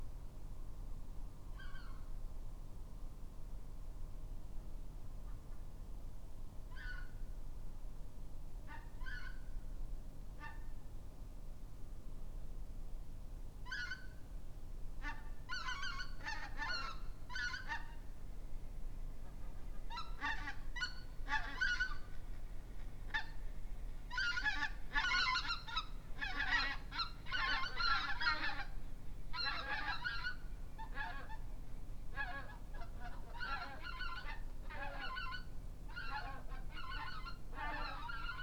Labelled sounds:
Greater White-fronted Goose (Anser albifrons)
- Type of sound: flight call, nocturnal flight call
- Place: Minnertsga, Waadhoeke, Friesland, Netherlands
- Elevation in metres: 0
- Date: 2024-03-12 00:30